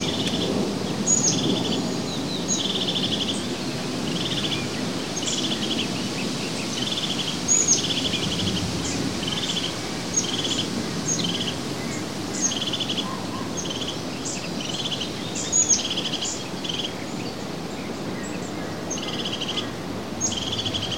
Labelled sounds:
European Crested Tit (Lophophanes cristatus)
- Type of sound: alarm call
- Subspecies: cristatus
- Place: Offenbach (near Langen (Hessen)), Darmstadt, Hessen, Germany
- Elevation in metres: 100
- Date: 2018-05-15 11:00